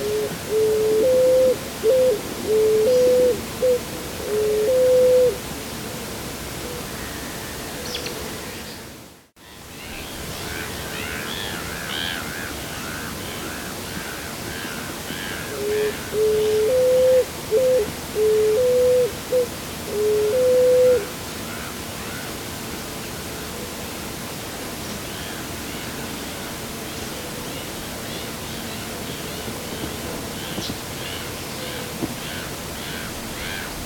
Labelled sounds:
West Peruvian Dove (Zenaida meloda)
- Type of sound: song